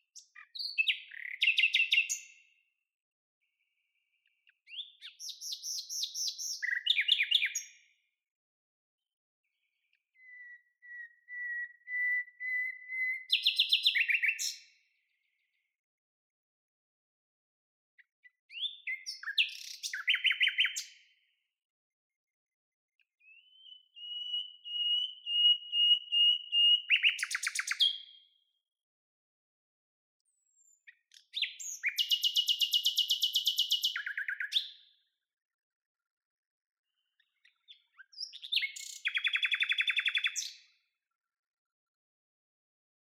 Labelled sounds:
Common Nightingale (Luscinia megarhynchos)
- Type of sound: song